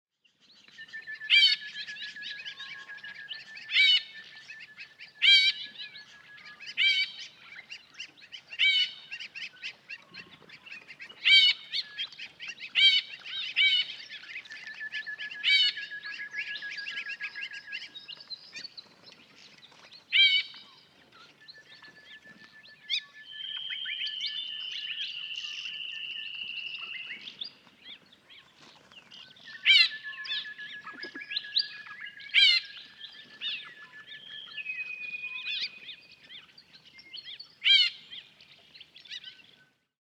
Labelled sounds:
White-breasted Woodswallow (Artamus leucorynchus)
- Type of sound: call
- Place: Mount Wood Homestead area, Sturt NP, New South Wales, Australia
- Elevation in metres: 130
- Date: 2020-08-28 07:00